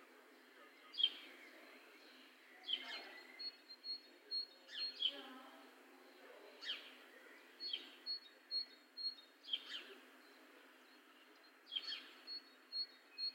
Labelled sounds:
House Sparrow (Passer domesticus)
- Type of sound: call